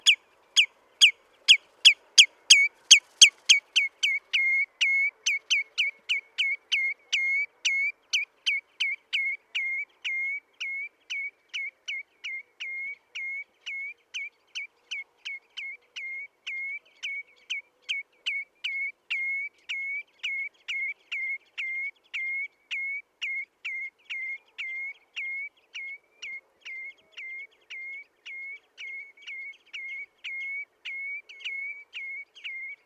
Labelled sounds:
Common Redshank (Tringa totanus)
- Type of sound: alarm call, flight call
- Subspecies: robusta
- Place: Westfjords Region, Iceland
- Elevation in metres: 30
- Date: 2017-06-30 20:30